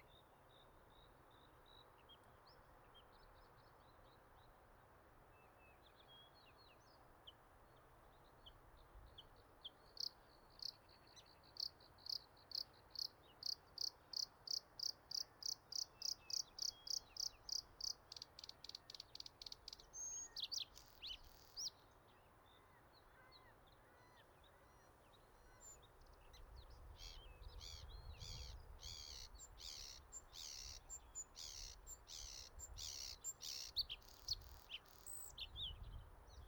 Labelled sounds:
Bluethroat (Luscinia svecica)
- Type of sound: song